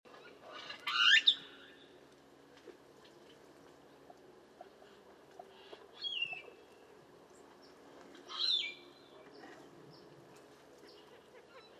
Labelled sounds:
Great-tailed Grackle (Quiscalus mexicanus)
- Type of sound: call, song
- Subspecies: monsoni
- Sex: male, uncertain
- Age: adult
- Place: San Bernardino National Wildlife Refuge, Cochise County, Arizona, United States
- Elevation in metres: 1100
- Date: 2020-10-13 13:26
- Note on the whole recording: Three birds from a flock of about seven, singing from inside a 10 m length of a 3 m tall cattail bed, mostly out of sight down in it; the one seen was an adult male, which moved (after partial annotation removed) to an interior perch in a willow tree; best in the last quarter; interval shortened at 6:30 for more from the primary male, now 4 m up walking back and forth on limbs of a willow tree; some construction noise from The Wall; subspecies monsoni historically (but intergrades now??)